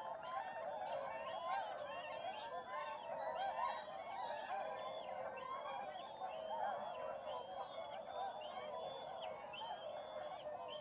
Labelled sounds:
Siberian Crane (Leucogeranus leucogeranus)